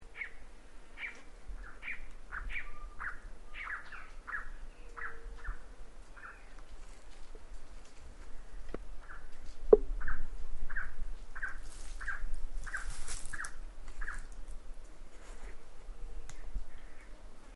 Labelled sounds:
Mato Grosso Antbird (Cercomacra melanaria)
- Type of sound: song
- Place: Pantanal Wildlife Center, MT, Brazil
- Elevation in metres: 110
- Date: 2011-09-02 10:31
- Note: Soft duetting from a pair roving through understory. A bit of handling noise and leaves underfoot. Habitat is gallery forest tropical deciduous woodland